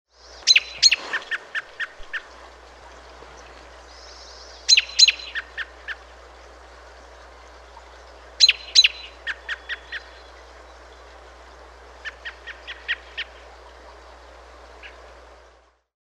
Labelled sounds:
American Robin (Turdus migratorius)
- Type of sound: call
- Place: Healy, Denali, Alaska, United States
- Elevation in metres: 420
- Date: 2016-06-06 05:30